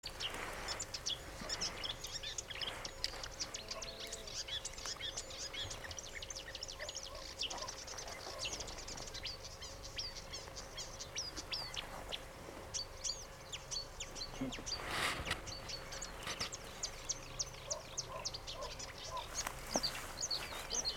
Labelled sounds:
Paddyfield Warbler (Acrocephalus agricola)
- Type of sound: song
- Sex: male
- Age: adult
- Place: Karamyshev, Kozlovskiy Rayon, Chuvashia Republic, Russian Federation
- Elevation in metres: 60
- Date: 2019-06-07 08:00